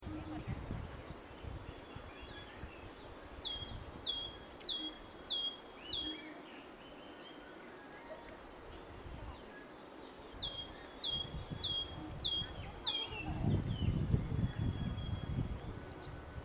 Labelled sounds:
Yellow-cheeked Tit (Machlolophus spilonotus)
- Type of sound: call, song
- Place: Pangolakha WLS, East Sikkim, Sikkim, India
- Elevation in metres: 2500
- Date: 2019-04-29 12:42